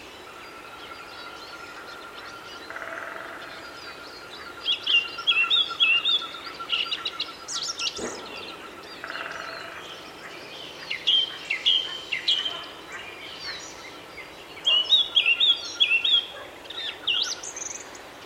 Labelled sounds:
Song Thrush (Turdus philomelos)
- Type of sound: song